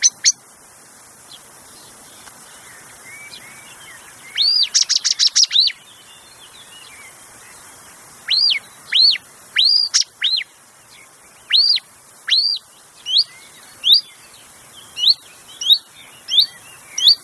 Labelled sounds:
Marsh Warbler (Acrocephalus palustris)
- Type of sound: song